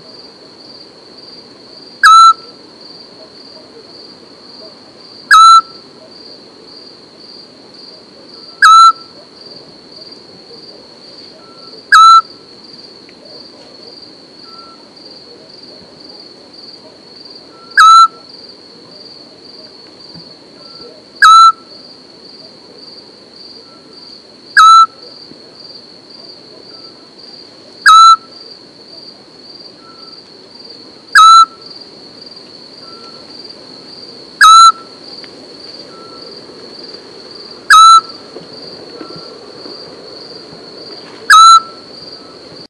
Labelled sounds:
Eurasian Scops Owl (Otus scops)
- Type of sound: song